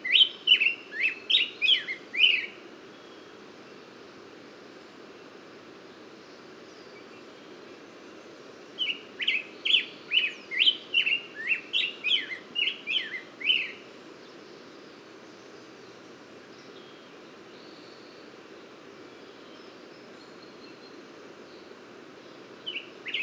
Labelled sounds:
Black-headed Grosbeak (Pheucticus melanocephalus)
- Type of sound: song